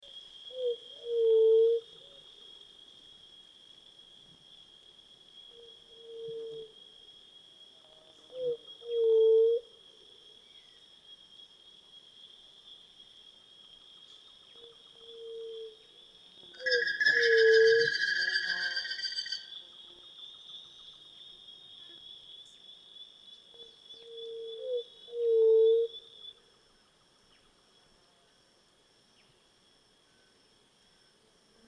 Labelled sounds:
White-tipped Dove (Leptotila verreauxi)
- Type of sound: song
- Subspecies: decipiens
- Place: Laney Rickman Nature Reserve, Beni Department, Bolivia
- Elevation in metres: 150
- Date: 2021-11-09 10:22